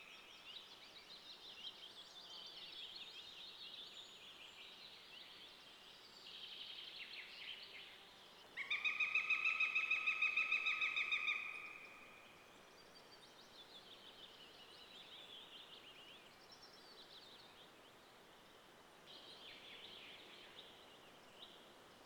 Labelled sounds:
Northern Goshawk (Accipiter gentilis)
- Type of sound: call